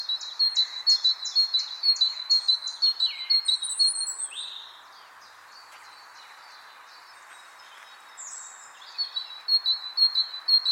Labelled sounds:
Great Tit (Parus major)
- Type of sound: song
- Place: Dommelplantsoen, Eindhoven, Noord-Brabant, Netherlands
- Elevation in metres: 20
- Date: 2020-03-14 10:39